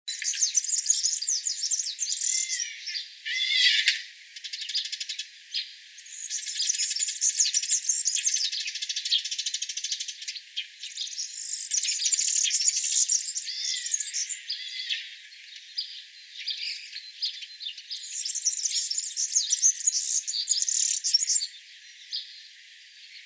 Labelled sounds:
European Serin (Serinus serinus)
- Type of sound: song
- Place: Gedser, Danmarksgade, Denmark
- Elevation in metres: 8
- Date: 2017-04-30 06:40
- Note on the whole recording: Audition trim function used to cut away low frequency noise. Background voices also includes tree and or house sparrow